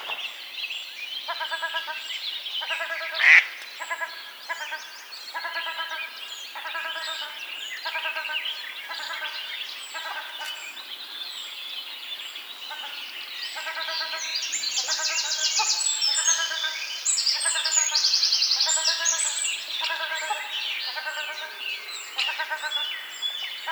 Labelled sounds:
Ruddy Shelduck (Tadorna ferruginea)
- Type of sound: call